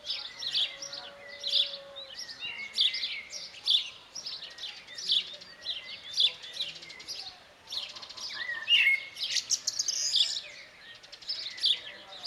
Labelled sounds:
House Sparrow (Passer domesticus)
- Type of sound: call